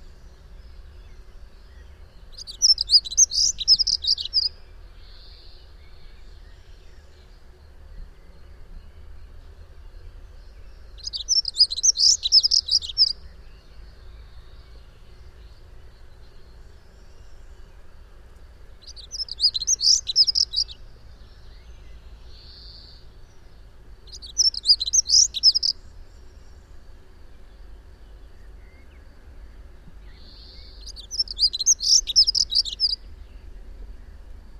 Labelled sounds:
Dunnock (Prunella modularis)
- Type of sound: song